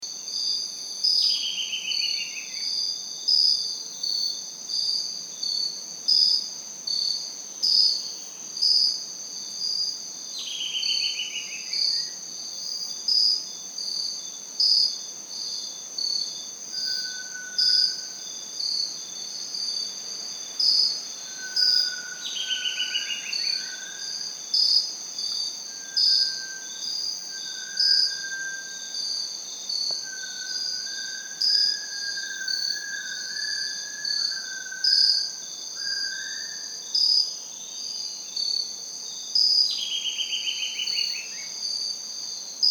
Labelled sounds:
Lesser Woodcreeper (Xiphorhynchus fuscus)
- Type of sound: song
- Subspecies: tenuirostris
- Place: Porto Seguro, Bahia, Brazil
- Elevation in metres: 80
- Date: 2013-05-12 06:30